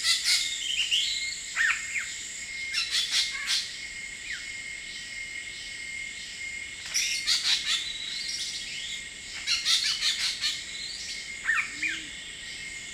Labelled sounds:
Tooth-billed Bowerbird (Scenopoeetes dentirostris)